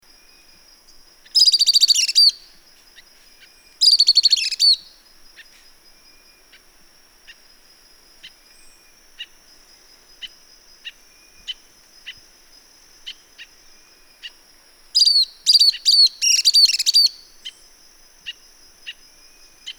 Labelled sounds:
Lemon-browed Flycatcher (Conopias cinchoneti)
- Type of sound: call
- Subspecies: cinchoneti
- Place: Santa Cecilia track, above Paquisha, Zamora-Chinchipe, Ecuador
- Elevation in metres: 1650
- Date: 2011-08-09 15:00
- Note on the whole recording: calls in response to playback